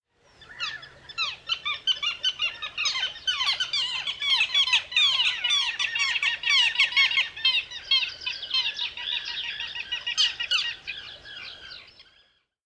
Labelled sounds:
Little Gull (Hydrocoloeus minutus)
- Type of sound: call
- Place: Fårskäret, Nordmaling Municipality, Västerbottens län, Sweden
- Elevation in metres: 0
- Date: 2021-05-12 20:00